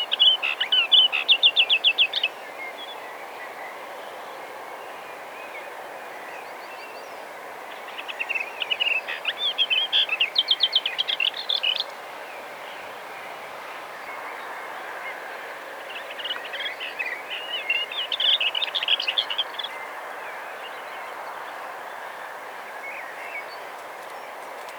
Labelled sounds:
Booted Warbler (Iduna caligata)
- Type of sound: song